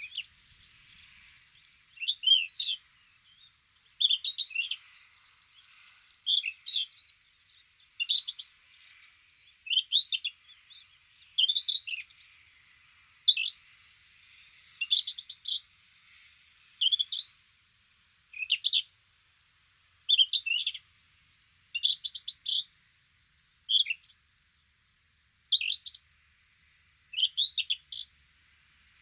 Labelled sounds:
Rufous-tailed Scrub Robin (Cercotrichas galactotes)
- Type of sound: song